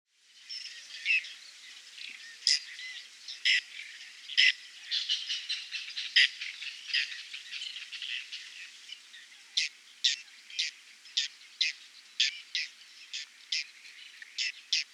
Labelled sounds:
Whiskered Tern (Chlidonias hybrida)
- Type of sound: flight call
- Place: Illa de Mar, Delta de l'Ebre, Catalunya, Spain
- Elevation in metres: 0
- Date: 2022-06-16 20:00